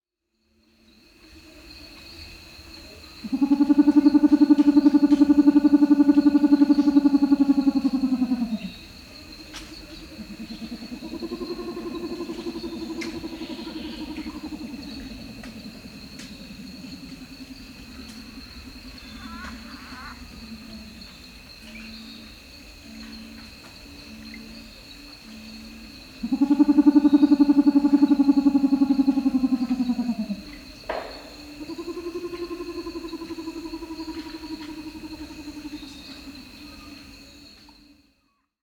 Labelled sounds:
Papuan Frogmouth (Podargus papuensis)
- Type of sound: call
- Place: Coen River, Oyala Thumotang National Park, Queensland, Australia
- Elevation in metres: 80
- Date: 2018-08-31 04:30
- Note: Drumming calls from at least three birds with some typical song in the background